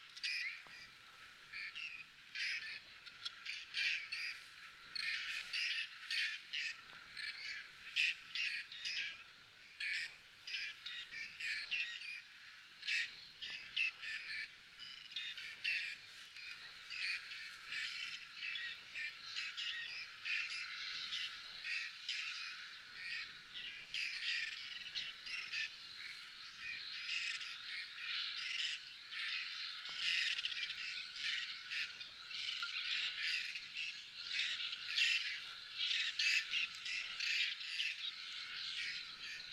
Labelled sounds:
White-winged Tern (Chlidonias leucopterus)
- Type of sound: call